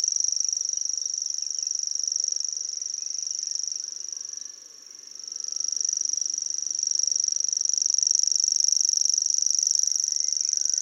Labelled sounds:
Common Grasshopper Warbler (Locustella naevia)
- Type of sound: song